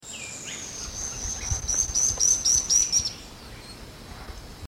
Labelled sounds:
Pallid Spinetail (Cranioleuca pallida)
- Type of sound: song
- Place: Boa Nova, Wet Forest, state of Bahia, Brazil
- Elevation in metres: 800
- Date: 2005-10-05 8:00